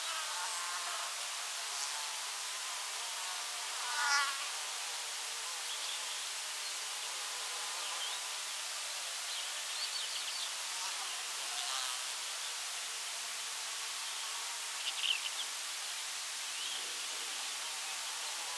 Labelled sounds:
Western Black-eared Wheatear (Oenanthe hispanica)